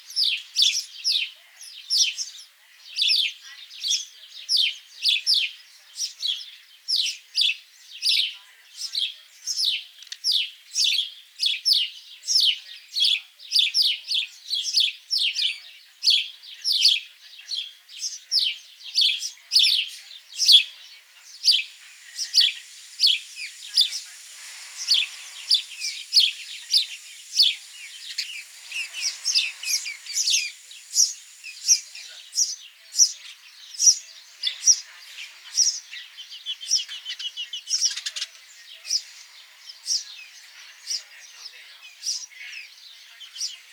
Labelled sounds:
Spanish Sparrow (Passer hispaniolensis)
- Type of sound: call, song
- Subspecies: hispaniolensis
- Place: Qrendi, Malta
- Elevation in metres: 90
- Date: 2017-06-23 16:00
- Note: a large number of birds at a breeding site giving various calls